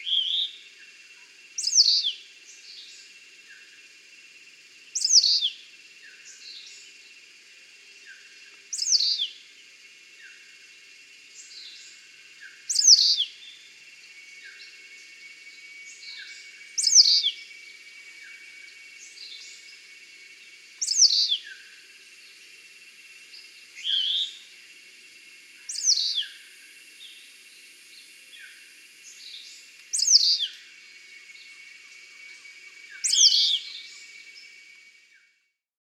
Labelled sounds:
Yellow-throated Euphonia (Euphonia hirundinacea)
- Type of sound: song